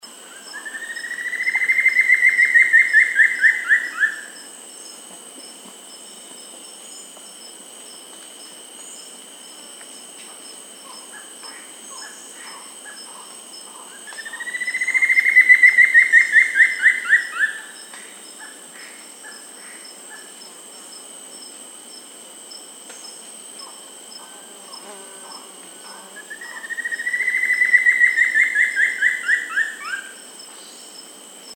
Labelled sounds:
Buff-throated Woodcreeper (Xiphorhynchus guttatus)
- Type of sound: song
- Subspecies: eytoni
- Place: Cristalino Jungle Lodge, MT, Brazil
- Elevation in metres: 240
- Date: 2006-10-16 12:00